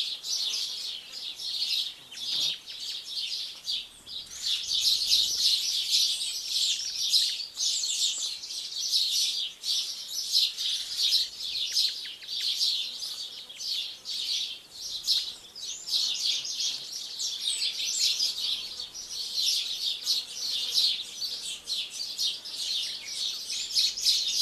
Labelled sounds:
House Sparrow (Passer domesticus)